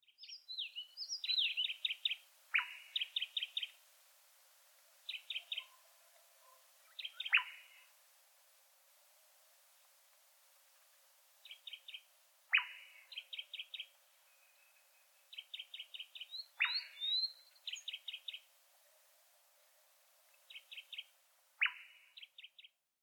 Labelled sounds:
Bar-throated Apalis (Apalis thoracica)
- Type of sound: call
- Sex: male
- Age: adult
- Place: City of Matlosana (near Klerksdorp), Southern DC, North West, South Africa
- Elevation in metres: 1400
- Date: 2021-07-04 07:30